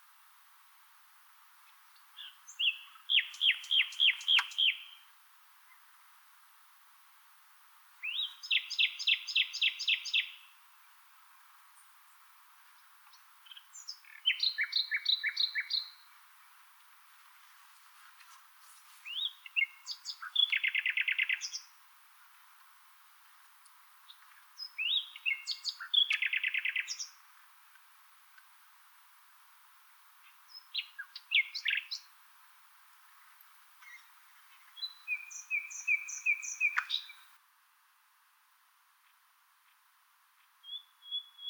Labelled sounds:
Common Nightingale (Luscinia megarhynchos)
- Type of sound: song